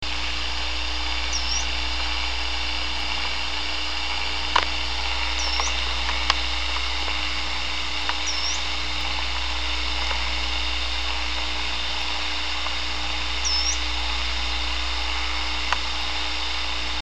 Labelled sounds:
Ochre-lored Flatbill (Tolmomyias flaviventris)
- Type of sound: song
- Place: Serra da Passira, Passira, Pernambuco, Brazil
- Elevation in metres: 146
- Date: 2005-11-06 11:45